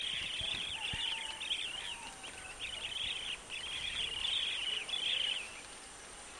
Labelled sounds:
White-throated Bee-eater (Merops albicollis)
- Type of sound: flight call
- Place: Cosrou, Dabou, Lagunes, Ivory Coast
- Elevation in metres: 80
- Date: 2015-12-11 17:00
- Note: A flock of about 10 birds